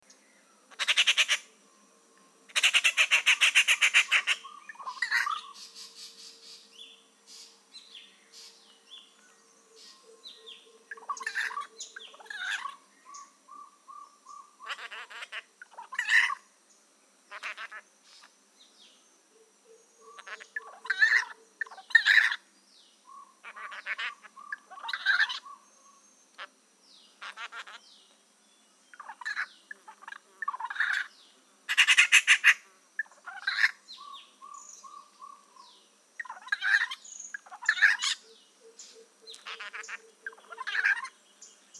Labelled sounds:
Rufous Treepie (Dendrocitta vagabunda)
- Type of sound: call, song
- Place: Aldona, North Goa, Goa, India
- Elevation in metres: 0
- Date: 2012-10-21 06:46